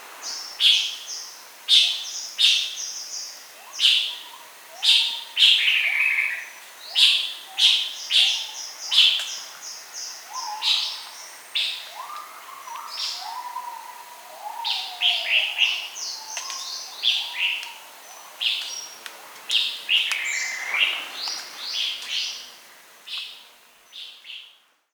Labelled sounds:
Abbott's Babbler (Malacocincla abbotti)
- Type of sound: alarm call